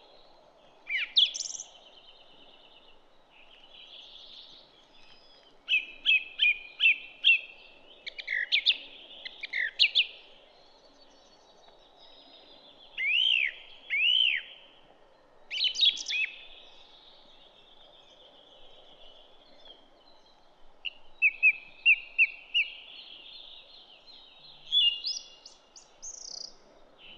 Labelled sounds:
Song Thrush (Turdus philomelos)
- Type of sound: song